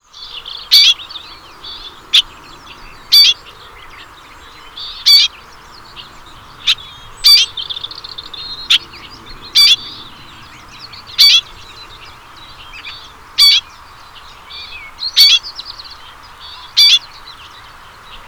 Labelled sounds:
Garden Warbler (Sylvia borin)
- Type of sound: begging call
- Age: juvenile
- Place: Welwyn Hatfield (near Hatfield), Hertfordshire, England, United Kingdom
- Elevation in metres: 80
- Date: 2023-06-04 08:30